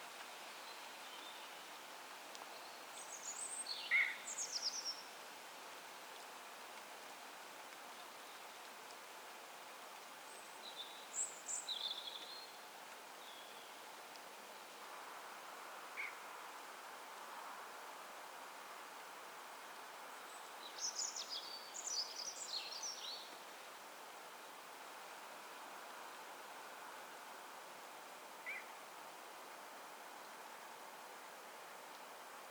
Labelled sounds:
Little Bittern (Ixobrychus minutus)
- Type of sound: nocturnal flight call
- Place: Coulaines, Sarthe, Pays de la Loire, France
- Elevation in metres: 50
- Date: 2021-05-18 22:00